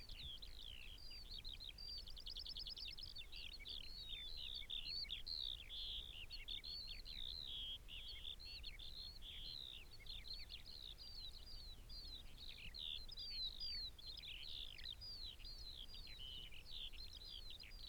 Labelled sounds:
Eurasian Skylark (Alauda arvensis)
- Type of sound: song